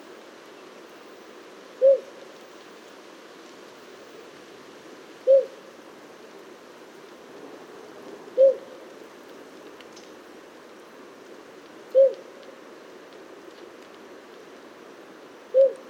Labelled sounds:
Russet-crowned Motmot (Momotus mexicanus)
- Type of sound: call